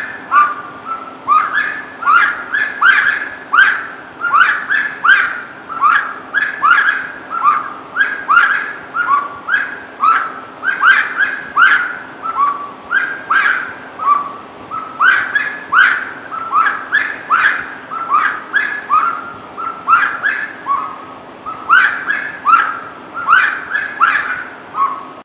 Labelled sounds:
Slaty-breasted Wood Rail (Aramides saracura)
- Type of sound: song